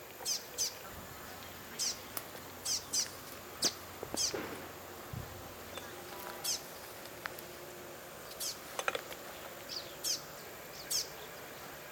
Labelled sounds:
Yellow-bellied Seedeater (Sporophila nigricollis)
- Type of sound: call
- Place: Feliz Natal, Mato Grosso, Brazil
- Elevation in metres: 340
- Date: 2023-02-22 11:50